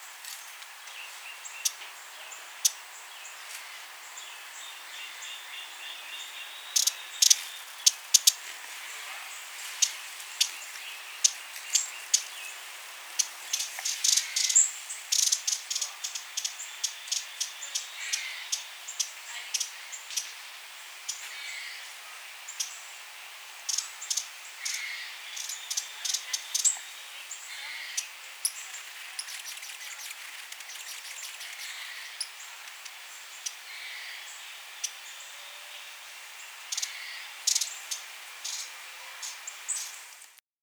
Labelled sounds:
Broad-billed Hummingbird (Cynanthus latirostris)